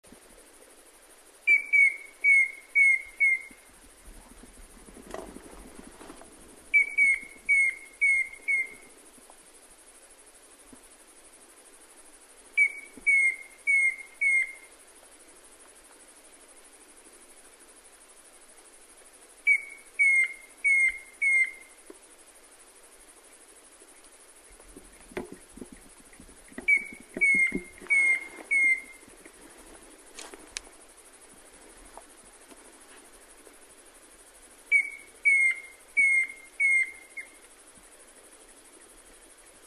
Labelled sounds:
Muisca Antpitta (Grallaria rufula)
- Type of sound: song?
- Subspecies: cajamarcae
- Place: Bosque protector Pagaibamba, Chotas, Cajamarca, Peru
- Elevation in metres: 3000
- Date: 2008-08-19 7:15
- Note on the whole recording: first calls by a bird in the morning. Note that the time between phrases increases. Two more phrases were recorded, I did not note how long the song continued